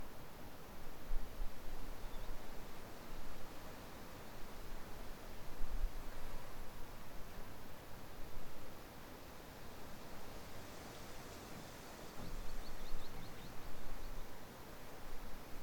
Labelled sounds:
Green Sandpiper (Tringa ochropus)
- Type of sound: nocturnal flight call
- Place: Clevedon, North Somerset, England, United Kingdom
- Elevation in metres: 10
- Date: 2020-08-23 22:38